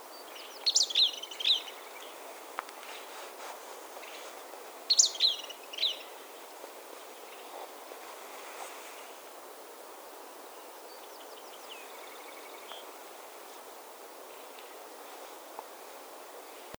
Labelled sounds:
Buff-breasted Flycatcher (Empidonax fulvifrons)